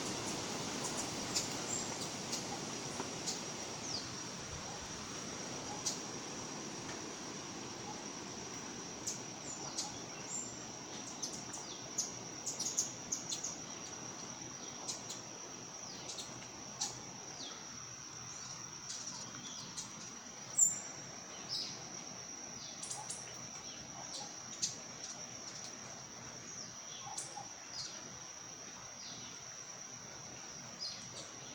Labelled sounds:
Golden-hooded Tanager (Stilpnia larvata)
- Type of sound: song
- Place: El Valle de Antón, Coclé Province, Panama
- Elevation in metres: 600
- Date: 2021-03-18 16:18